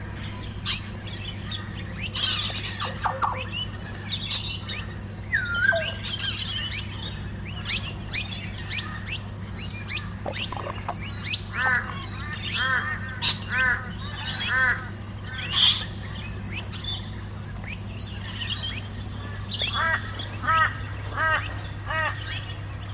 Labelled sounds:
Blue-faced Honeyeater (Entomyzon cyanotis)
- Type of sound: alarm call
- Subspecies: griseigularis
- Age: adult
- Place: Musgrave Roadhouse, Queensland, Australia
- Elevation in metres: 80
- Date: 2014-09-23 05:30
- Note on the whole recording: Alarm calls from Blue-faced Honeyeater at the Roadhouse